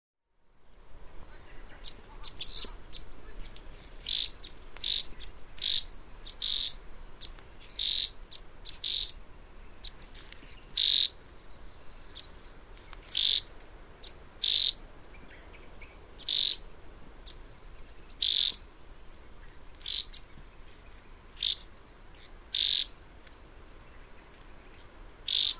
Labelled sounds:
Graceful Prinia (Prinia gracilis)
- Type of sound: call
- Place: Ayn Hamran, Dhofar Governorate, Oman
- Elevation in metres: 110
- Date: 2023-01-25 09:00